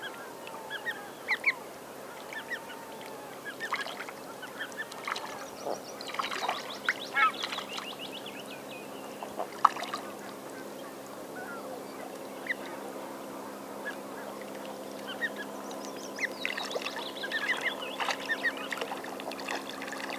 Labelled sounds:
Common Eider (Somateria mollissima)
- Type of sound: call